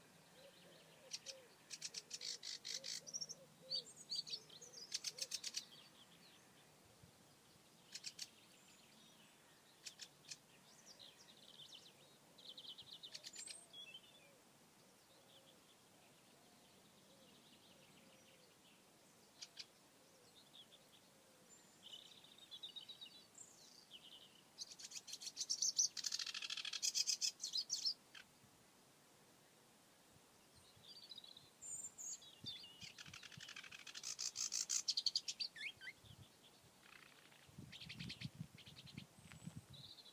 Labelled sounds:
Sedge Warbler (Acrocephalus schoenobaenus)
- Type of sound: song